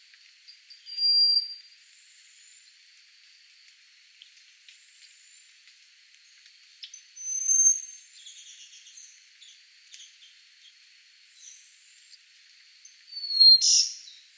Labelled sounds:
Rufous-headed Tailorbird (Phyllergates heterolaemus)
- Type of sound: song